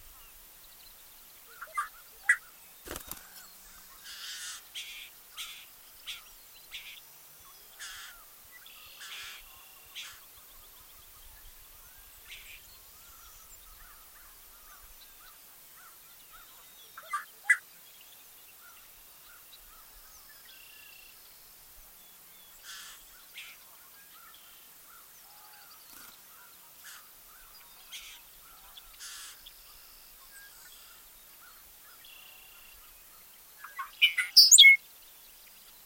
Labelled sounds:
Bobolink (Dolichonyx oryzivorus)
- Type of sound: song